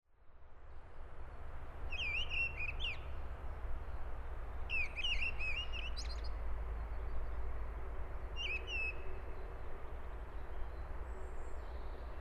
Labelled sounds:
Mistle Thrush (Turdus viscivorus)
- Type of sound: song
- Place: Dojlidy Ponds, Białystok, Podlaskie Voivodeship, Poland
- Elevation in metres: 140
- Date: 2017-04-23 09:30